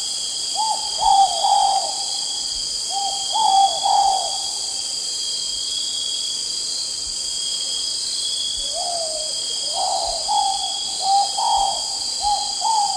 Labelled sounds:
Ochre-bellied Boobook (Ninox ochracea)